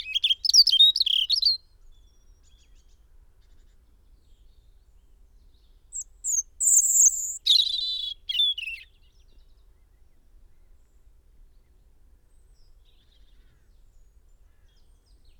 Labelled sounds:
European Robin (Erithacus rubecula)
- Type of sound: song